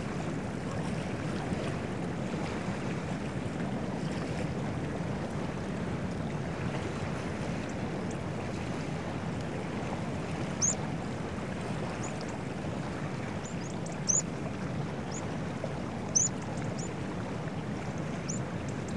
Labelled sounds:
European Rock Pipit (Anthus petrosus)
- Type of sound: flight call